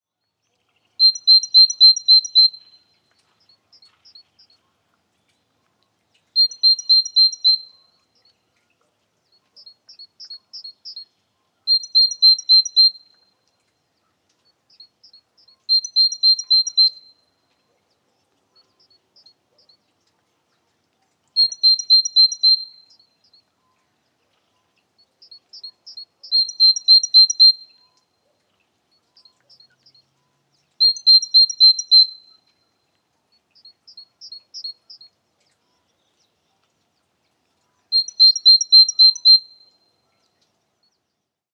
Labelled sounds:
Great Tit (Parus major)
- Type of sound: song
- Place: Bådahällan, Umeå Municipality, Västerbotten County, Sweden
- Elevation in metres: 0
- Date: 2023-04-10 14:00